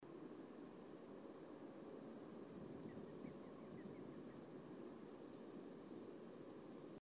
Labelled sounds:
Common Shelduck (Tadorna tadorna)
- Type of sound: nocturnal flight call
- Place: Gent, Oost-Vlaanderen, Vlaanderen, Belgium
- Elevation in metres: 10
- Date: 2020-05-05 00:30